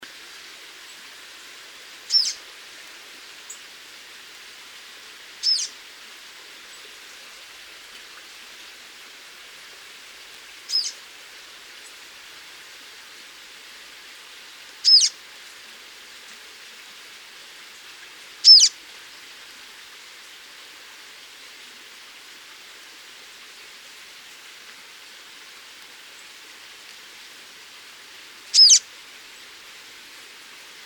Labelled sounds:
Rufous-tailed Antbird (Drymophila genei)
- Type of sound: call
- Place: Itatiaia National Park. Agulhas Negras road, Brazil
- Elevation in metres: 2100
- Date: 2004-07-04 10:18
- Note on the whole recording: Montane forest - from low down in scrubby growth beside open area